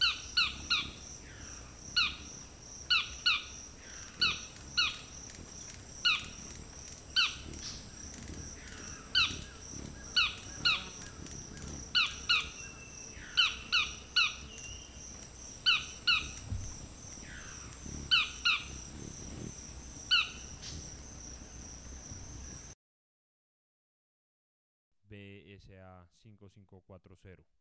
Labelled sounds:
Saffron-crested Tyrant-Manakin (Neopelma chrysocephalum)